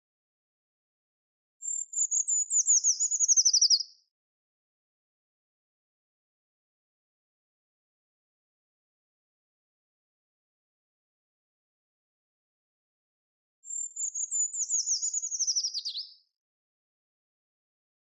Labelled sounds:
Eurasian Treecreeper (Certhia familiaris)
- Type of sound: song